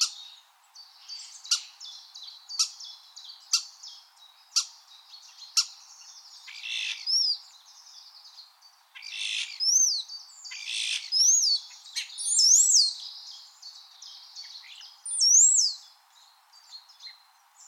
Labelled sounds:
Common Starling (Sturnus vulgaris)